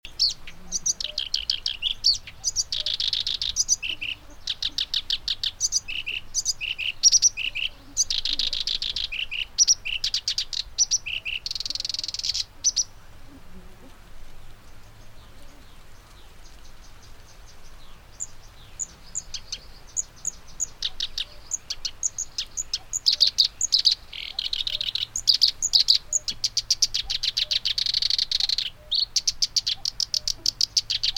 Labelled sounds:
Black-browed Reed Warbler (Acrocephalus bistrigiceps)
- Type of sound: song
- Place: Honghe National Nature Reserve, Heilongjiang, China
- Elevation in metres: 50
- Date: 2012-07-01 09:45